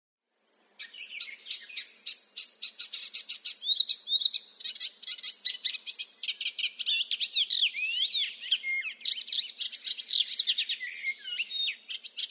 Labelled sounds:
Icterine Warbler (Hippolais icterina)
- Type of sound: song
- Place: Uppsala, Arike Fyris, Sweden
- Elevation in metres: 50
- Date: 2011-06-06 03:10